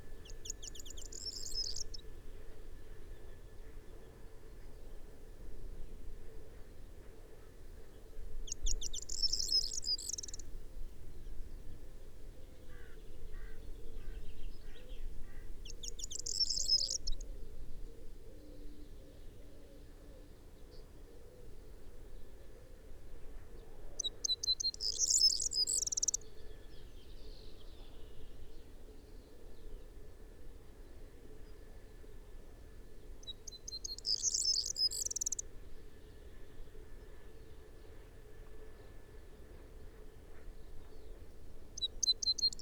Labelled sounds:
Corn Bunting (Emberiza calandra)
- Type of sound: song